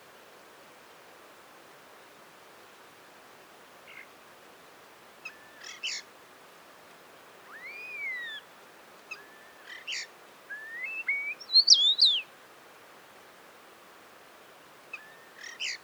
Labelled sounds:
Common Starling (Sturnus vulgaris)
- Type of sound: song